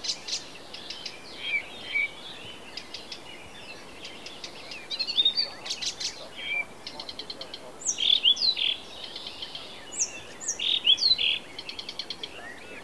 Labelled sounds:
Blyth's Reed Warbler (Acrocephalus dumetorum)